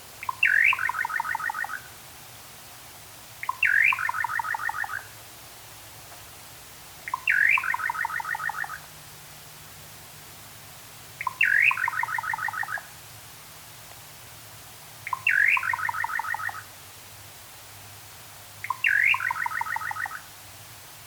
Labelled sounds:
Little Nightjar (Setopagis parvula)
- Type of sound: song
- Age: adult
- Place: Alto Araguaia, Mato Grosso, Brazil
- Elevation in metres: 850
- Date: 2013-08-20 06:05